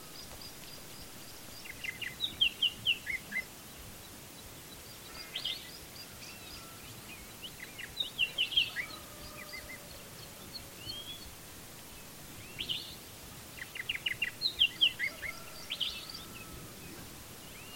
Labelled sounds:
Chestnut-vented Warbler (Curruca subcoerulea)
- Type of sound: song
- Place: Grahamstown, Western District, Eastern Cape, South Africa
- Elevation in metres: 600
- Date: 2016-01-09 08:30
- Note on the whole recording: Bird seen calling while foraging in an Acacia tree